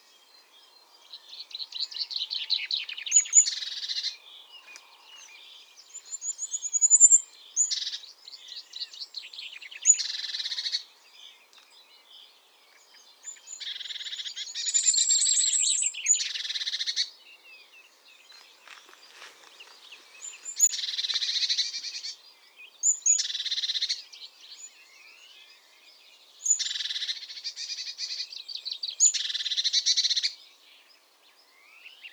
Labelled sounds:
Eurasian Blue Tit (Cyanistes caeruleus)
- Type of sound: call